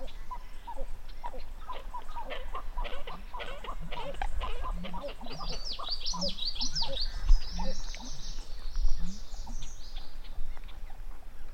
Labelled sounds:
American Bittern (Botaurus lentiginosus)
- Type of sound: song